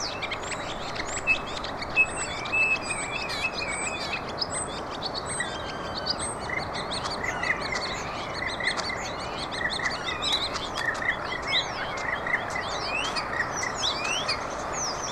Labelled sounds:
Common Starling (Sturnus vulgaris)
- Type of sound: song